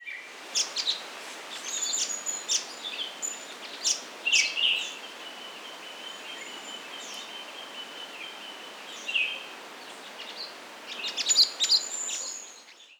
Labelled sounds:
Mascarene Paradise Flycatcher (Terpsiphone bourbonnensis)
- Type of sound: call
- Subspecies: bourbonnensis
- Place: Saint-Philippe, Saint Pierre, France
- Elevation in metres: 70
- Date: 2017-09-27 08:45